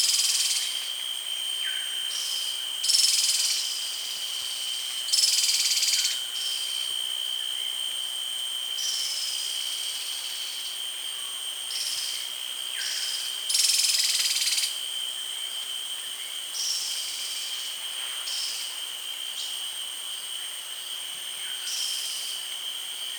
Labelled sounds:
Spot-backed Antbird (Hylophylax naevius)
- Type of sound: call